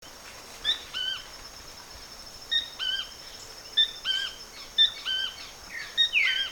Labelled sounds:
Stripe-breasted Spinetail (Synallaxis cinnamomea)
- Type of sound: call
- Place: Laguna Tabacal, Colombia
- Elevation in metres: 1350
- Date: 2010-01-21 11:00